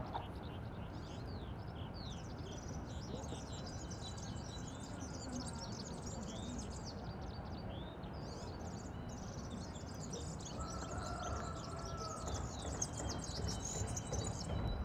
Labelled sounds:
European Serin (Serinus serinus)
- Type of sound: song
- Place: Rozvadiv, Mykolaivs'kyi district, L'vivs'ka oblast, Ukraine
- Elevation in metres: 260
- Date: 2021-04-17 16:00